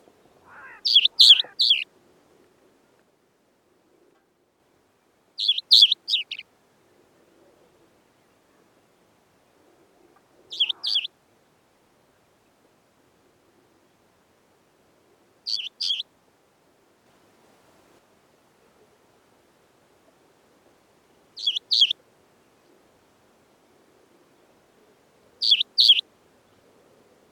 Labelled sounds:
Sickle-winged Chat (Emarginata sinuata)
- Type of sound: call
- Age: adult
- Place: Makana Local Municipality (near Leevdrift), Western District, Eastern Cape, South Africa
- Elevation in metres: 650
- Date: 2021-04-03 10:30
- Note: Bird seen singing from the top of a low bush surrounded by short grassland in late summer